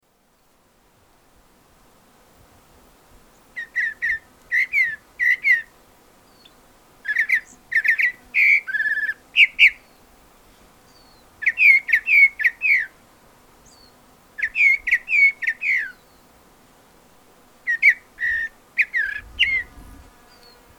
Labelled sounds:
Tropical Mockingbird (Mimus gilvus)
- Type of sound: song
- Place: Rio Kukenan camp on the way to Cerro Roraima, Bolivar, Venezuela
- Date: 2010-12-01